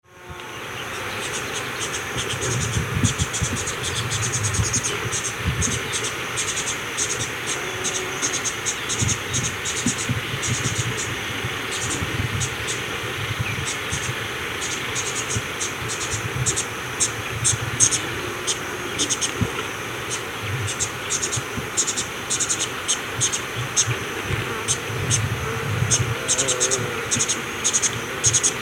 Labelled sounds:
Long-tailed Sylph (Aglaiocercus kingii)
- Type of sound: call
- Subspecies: mocoa
- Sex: female
- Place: Morona-Santiago: Macas-9 Octubre road, Ecuador
- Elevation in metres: 1620
- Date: 1997-01-27 10:15